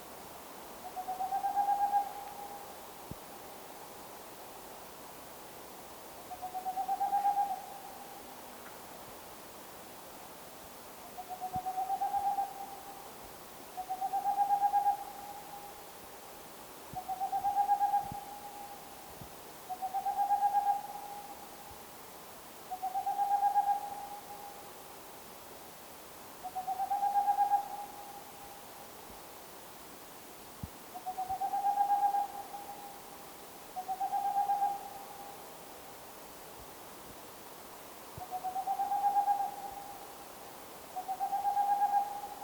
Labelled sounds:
Boreal Owl (Aegolius funereus)
- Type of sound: song